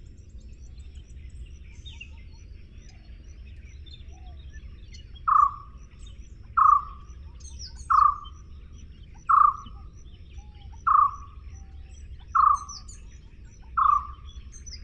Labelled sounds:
White-cheeked Barbet (Psilopogon viridis)
- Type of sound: call